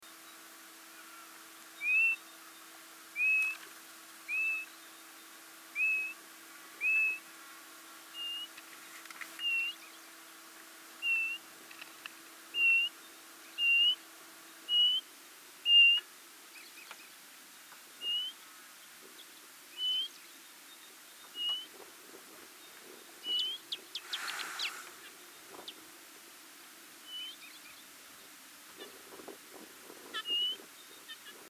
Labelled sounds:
Cape Longclaw (Macronyx capensis)
- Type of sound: call
- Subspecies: colletti
- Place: Matatiele reserve highlands, Matatiele Local Municipality, Alfred Nzo, Eastern Cape, South Africa
- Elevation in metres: 2000
- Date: 2019-11-13 07:38